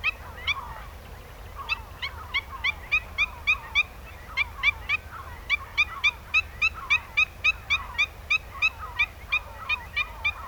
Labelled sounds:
Black-winged Stilt (Himantopus himantopus)
- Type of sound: call